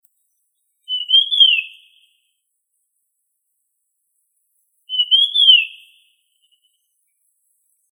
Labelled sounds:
Puff-throated Babbler (Pellorneum ruficeps)
- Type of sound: song
- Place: Phnom Penh, Cambodia
- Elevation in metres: 10
- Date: 2018-04-06 08:00